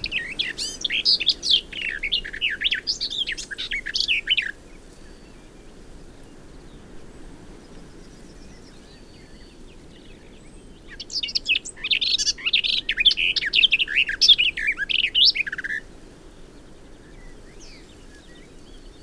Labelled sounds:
Garden Warbler (Sylvia borin)
- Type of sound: song